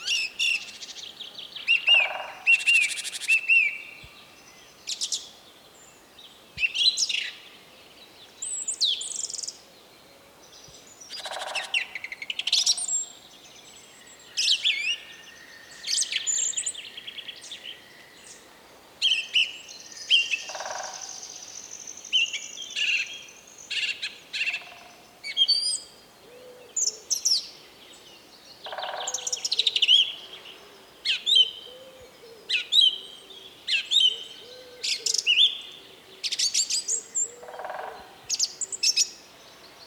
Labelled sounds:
Song Thrush (Turdus philomelos)
- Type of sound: song